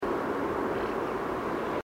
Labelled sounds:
Ring Ouzel (Turdus torquatus)
- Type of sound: flight call
- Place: Thurrock (near Chafford Hundred), Essex, England, United Kingdom
- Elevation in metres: 30
- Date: 2016-10-03 21:30
- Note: part of a nocturnal recording made